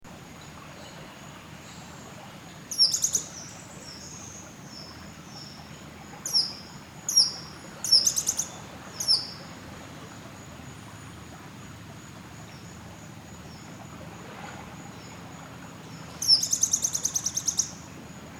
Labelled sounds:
Olive-spotted Hummingbird (Talaphorus chlorocercus)
- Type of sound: song
- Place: Iranduba, Amazonas, Brazil
- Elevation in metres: 10
- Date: 2013-05-23 13:00
- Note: Calling from Cecropia flooded forest